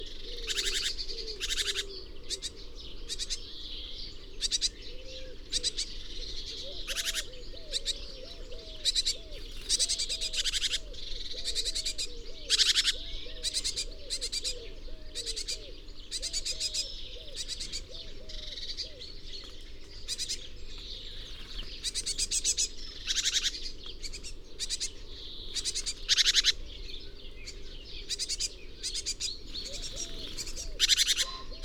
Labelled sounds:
Great Tit (Parus major)
- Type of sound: call
- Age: juvenile
- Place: Ryedale District (near Helperthorpe), North Yorkshire, England, United Kingdom
- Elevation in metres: 80
- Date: 2010-05-30 05:21
- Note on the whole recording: Great tit ... adult with fledgling ... not filtered ... parabolic